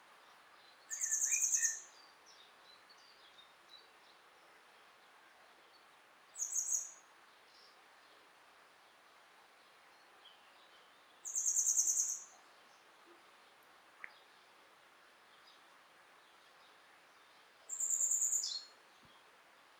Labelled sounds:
Grey Wagtail (Motacilla cinerea)
- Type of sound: song
- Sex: male
- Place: Marianowo, Powiat stargardzki, Zachodniopomorskie, Poland
- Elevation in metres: 60
- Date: 2021-05-27 10:30